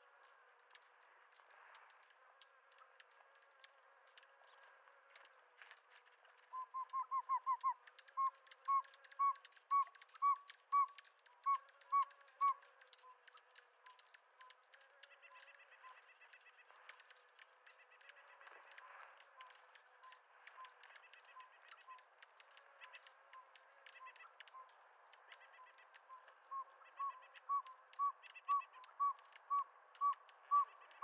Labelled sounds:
Mountain Pygmy Owl (Glaucidium gnoma)
- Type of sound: call